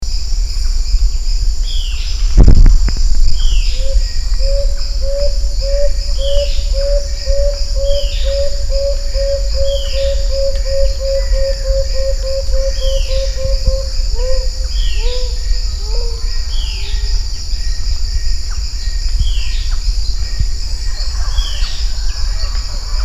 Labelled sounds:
Striated Antthrush (Chamaeza nobilis)
- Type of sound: song
- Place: Jaci-Paraná, Porto Velho, Rondônia, Brazil
- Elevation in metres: 120
- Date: 2013-12-04 07:11
- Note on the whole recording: Espontaneous song. Terra firme forest